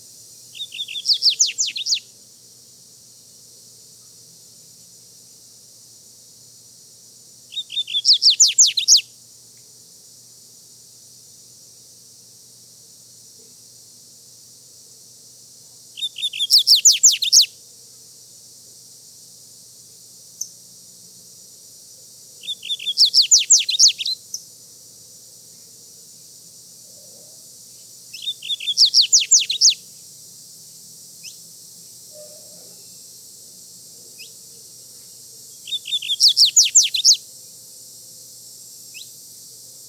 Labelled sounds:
Double-collared Seedeater (Sporophila caerulescens)
- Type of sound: song